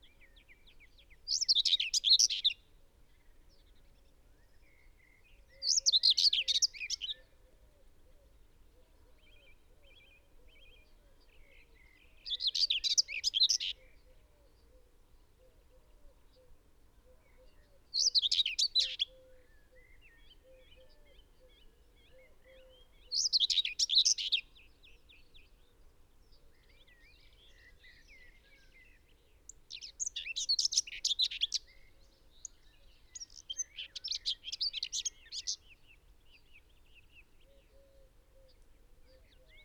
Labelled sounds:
Common Whitethroat (Curruca communis)
- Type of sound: song